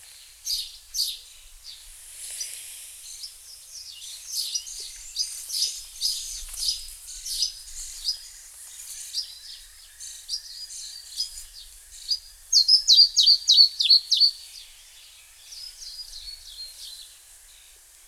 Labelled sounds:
European Pied Flycatcher (Ficedula hypoleuca)
- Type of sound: song